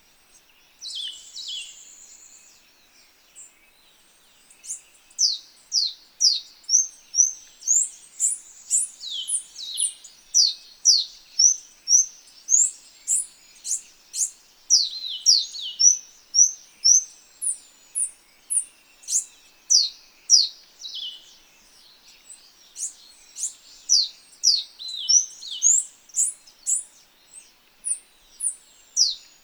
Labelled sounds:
White-browed Hemispingus (Kleinothraupis auricularis)
- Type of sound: dawn song